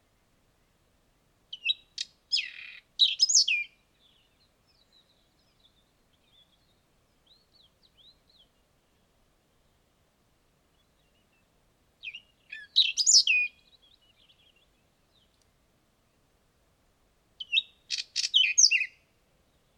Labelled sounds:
Whinchat (Saxicola rubetra)
- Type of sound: song